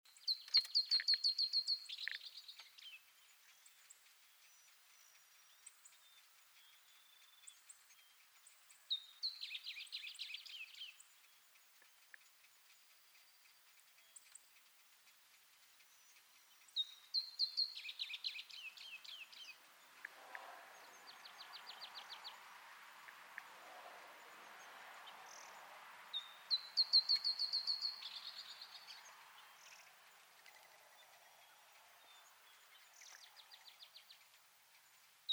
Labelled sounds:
Abert's Towhee (Melozone aberti)
- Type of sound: song
- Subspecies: aberti
- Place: San Pedro River National Conservation Area (San Pedro House), Cochise County, Arizona, United States
- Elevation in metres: 1200
- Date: 2011-08-20 08:39
- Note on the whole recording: [previously used subspecies 'vorhiesi' used by Phillips et al. not used by IOC now]